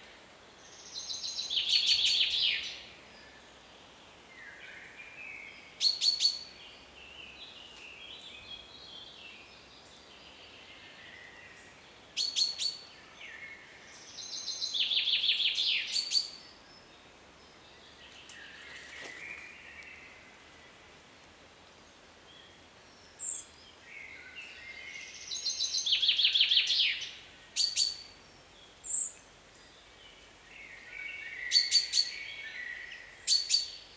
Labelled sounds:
Common Chaffinch (Fringilla coelebs)
- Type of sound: song